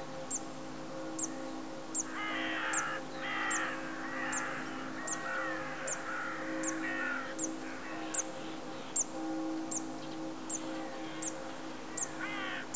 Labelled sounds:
Zitting Cisticola (Cisticola juncidis)
- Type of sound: song